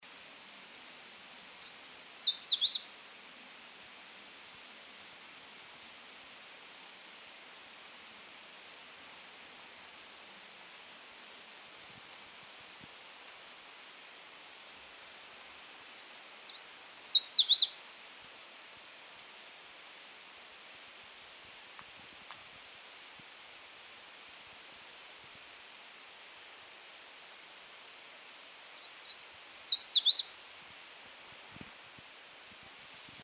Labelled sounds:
Red-faced Warbler (Cardellina rubrifrons)
- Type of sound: song
- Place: Ash Creek Trail, Pinaleño Mtns, Graham County, Arizona, United States
- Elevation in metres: 2600
- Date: 2009-06-06 12:52